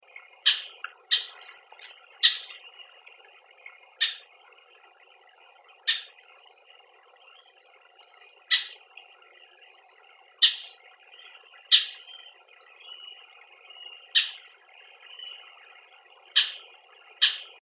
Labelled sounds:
Planalto Foliage-gleaner (Syndactyla dimidiata)
- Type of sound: call
- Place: Tabapuã, Cocalzinho de Goiás, Goiás, Brazil
- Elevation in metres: 1100
- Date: 2019-07-22 08:00